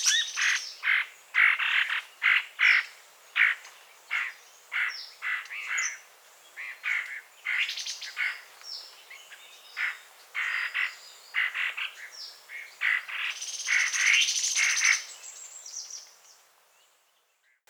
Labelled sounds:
Streak-throated Barwing (Actinodura waldeni)
- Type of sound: call